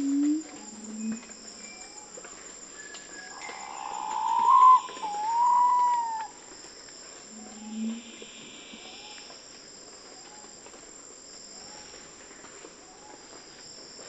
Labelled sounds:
North Moluccan Pitta (Erythropitta rufiventris)
- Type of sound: song